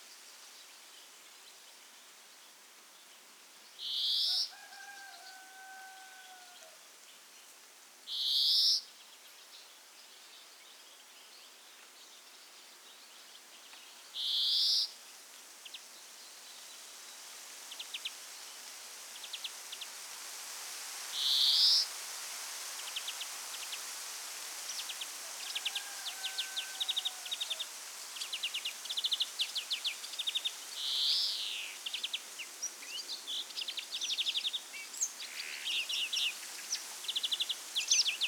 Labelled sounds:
European Greenfinch (Chloris chloris)
- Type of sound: song